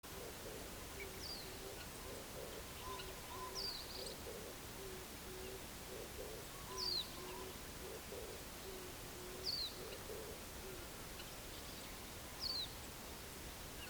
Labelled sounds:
Chestnut-flanked White-eye (Zosterops erythropleurus)
- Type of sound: call
- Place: Khasanskiy rayon, Primorskiy kray, Russian Federation
- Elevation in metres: 130
- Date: 2015-05-07 08:00